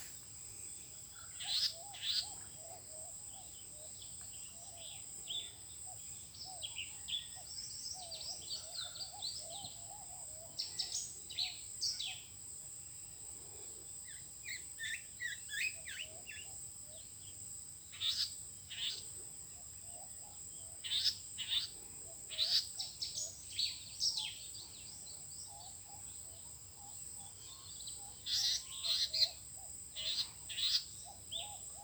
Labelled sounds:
Leaden Flycatcher (Myiagra rubecula)
- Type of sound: song
- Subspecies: concinna
- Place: Leanyer, City of Darwin, Northern Territory, Australia
- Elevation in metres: 10
- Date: 2023-11-26 07:14